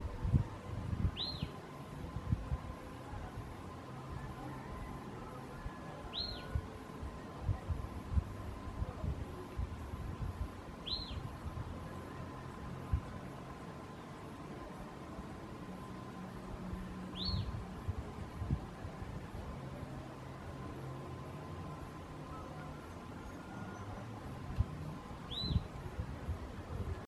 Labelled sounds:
Sierran Elaenia (Elaenia pallatangae)
- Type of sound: call
- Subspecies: pallatangae
- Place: Vereda Bellavista Sibundoy, Putumayo, Colombia
- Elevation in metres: 2500
- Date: 2015-05-31 10:00